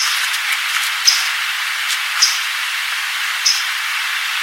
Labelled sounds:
Northern Waterthrush (Parkesia noveboracensis)
- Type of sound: call
- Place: Benny Creek Campground, Apache National Forest, Greer, Apache County, Arizona, United States
- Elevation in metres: 2500
- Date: 2014-09-02 06:30